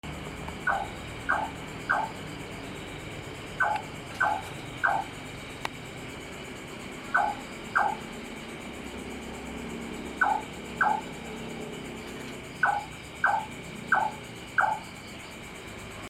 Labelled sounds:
Large-tailed Nightjar (Caprimulgus macrurus)
- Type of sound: song
- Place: Bulusan, Tembalang, Kota Semarang, Jawa Tengah, Indonesia
- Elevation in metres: 190
- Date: 2015-10-28 20:30